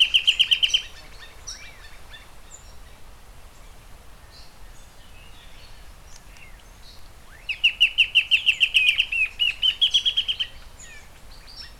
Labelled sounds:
Dusky Antbird (Cercomacroides tyrannina)
- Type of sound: song